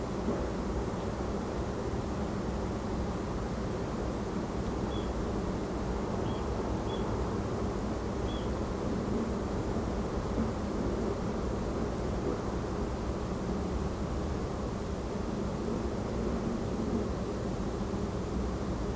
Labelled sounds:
Eurasian Oystercatcher (Haematopus ostralegus)
- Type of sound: call, flight call, nocturnal flight call
- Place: Great Britain (near Shirley), West Midlands, England, United Kingdom
- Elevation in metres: 130
- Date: 2020-09-06 22:30
- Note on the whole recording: Recorded during a night recording session over a suburban housing estate. Full passage took just over three minutes so more than one bird and probably involving 1cy bird(s)